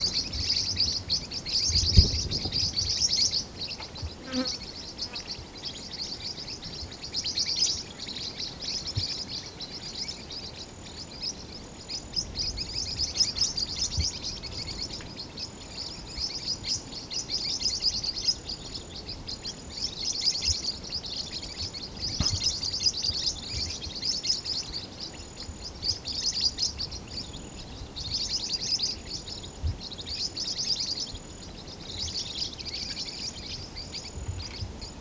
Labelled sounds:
Cobalt-rumped Parrotlet (Forpus xanthopterygius)
- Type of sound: call
- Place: Cesário Lange, Cesário Lange, São Paulo, Brazil
- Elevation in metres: 600
- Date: 2017-09-22 16:30